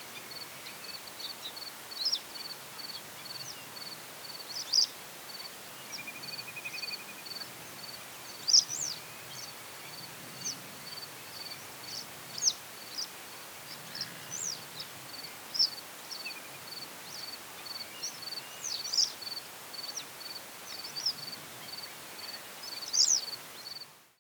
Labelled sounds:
Western Yellow Wagtail (Motacilla flava)
- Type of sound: call